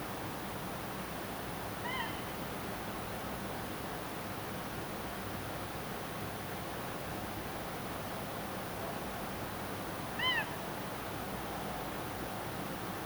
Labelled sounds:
Eurasian Coot (Fulica atra)
- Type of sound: nocturnal flight call
- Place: Châlons-en-Champagne, Marne, Grand Est, France
- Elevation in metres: 80
- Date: 2020-04-25 01:30